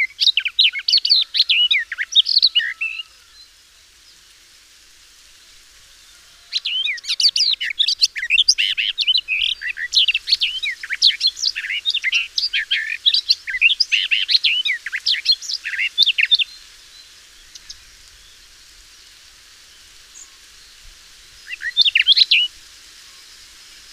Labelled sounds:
Barred Warbler (Curruca nisoria)
- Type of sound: song